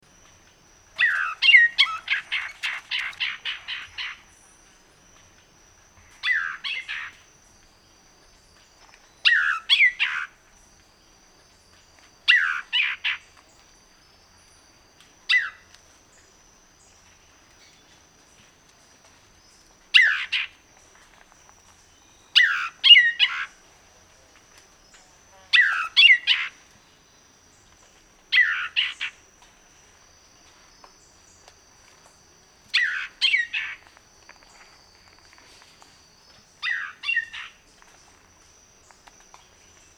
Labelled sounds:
Sooty-headed Wren (Pheugopedius spadix)
- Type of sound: call
- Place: Cerro Pirre, northwestern slope upper camp, Darien, Panama
- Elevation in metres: 1100
- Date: 2013-03-21 13:45
- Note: natural vocalization; calls from a single bird moving low in a viny tangle in somewhat stunted ridge top forest